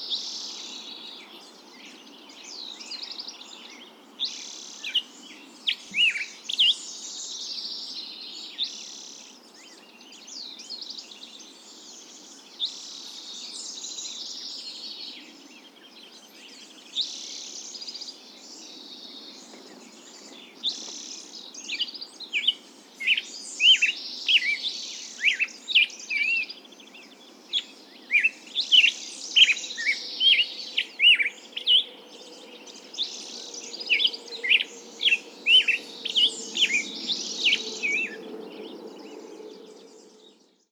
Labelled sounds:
Black-headed Grosbeak (Pheucticus melanocephalus)
- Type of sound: song